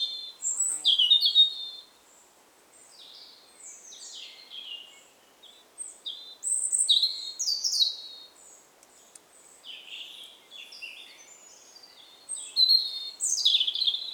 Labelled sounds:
European Robin (Erithacus rubecula)